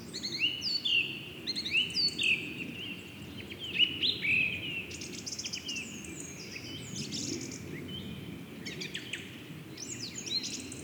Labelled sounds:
Song Thrush (Turdus philomelos)
- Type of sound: song